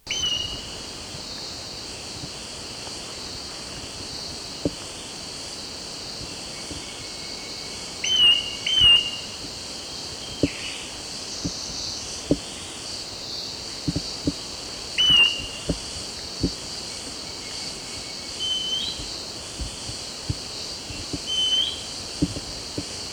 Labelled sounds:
Indochinese Green Magpie (Cissa hypoleuca)
- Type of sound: call
- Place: Ho Tuyen Lam, Da Lat, Vietnam
- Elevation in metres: 1400
- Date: 2000-04-23